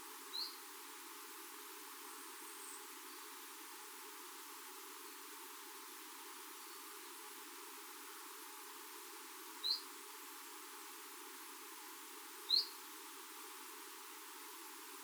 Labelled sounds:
Common Chiffchaff (Phylloscopus collybita)
- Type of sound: call
- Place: Bobingen / Schwettinger -in Bayern, Germany
- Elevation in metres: 516
- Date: 2018-07-09